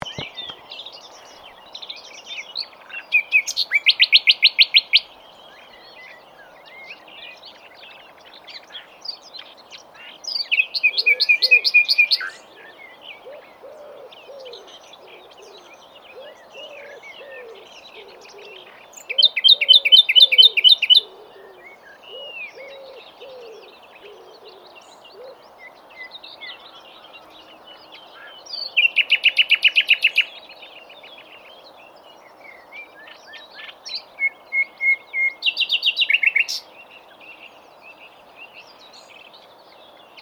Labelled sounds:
Common Nightingale (Luscinia megarhynchos)
- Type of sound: song
- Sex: male
- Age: adult
- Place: Great Britain (near Peterborough), Peterborough, England, United Kingdom
- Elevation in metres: 10
- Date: 2020-05-20 08:30